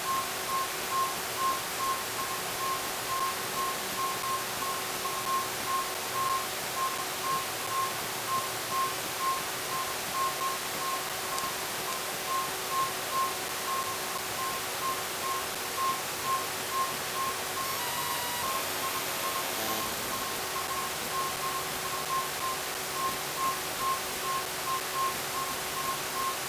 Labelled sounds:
Northern Saw-whet Owl (Aegolius acadicus)
- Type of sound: duet